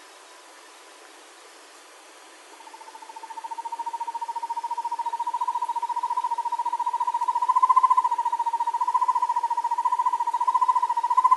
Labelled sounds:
Buff-fronted Owl (Aegolius harrisii)
- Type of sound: song